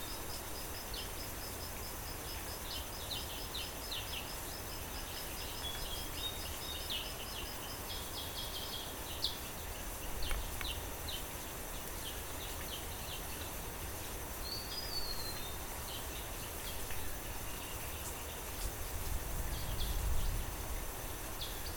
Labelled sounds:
Fulvous-chested Jungle Flycatcher (Cyornis olivaceus)
- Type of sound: masl approx song
- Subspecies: olivaceus
- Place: Poring Hot Springs, Malaysia
- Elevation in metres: 560
- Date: 2019-05-08 16:30